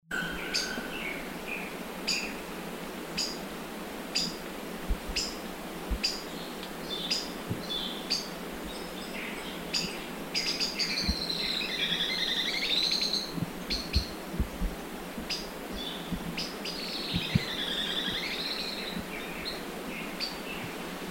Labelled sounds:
Rufous-breasted Leaftosser (Sclerurus scansor)
- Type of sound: song
- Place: APA Capivari Monos, São Paulo, SP, Brazil
- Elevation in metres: 700
- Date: 2010-09-20 11:00